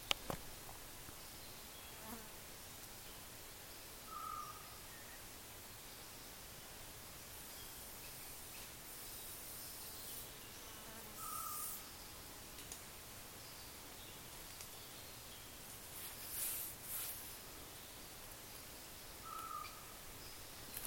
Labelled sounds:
Annobon Scops Owl (Otus feae)
- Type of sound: call
- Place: Near Pico Lago Annobon Island, Equatorial Guinea
- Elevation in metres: 350
- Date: 2016-10-22 18:30